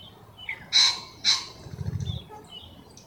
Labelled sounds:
Common Pheasant (Phasianus colchicus)
- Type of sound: song
- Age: adult
- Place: 大宁水库及其东部永定河废弃河道, Beijing, China
- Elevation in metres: 45
- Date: 2022-05-08 10:38